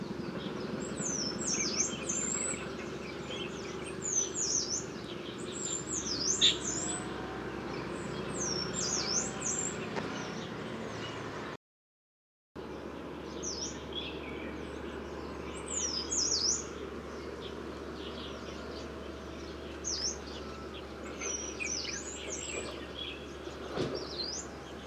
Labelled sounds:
Yellow-browed Warbler (Phylloscopus inornatus)
- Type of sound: song
- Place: Dongyin Playground, Taiwan
- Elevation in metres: 50
- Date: 2021-04-16 08:00